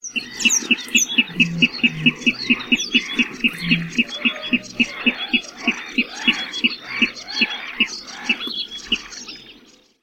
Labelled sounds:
Water Rail (Rallus aquaticus)
- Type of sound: song
- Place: Siikalahti, Parikkala, South Karelia, Finland
- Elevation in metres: 70
- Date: 2008-05-27 07:00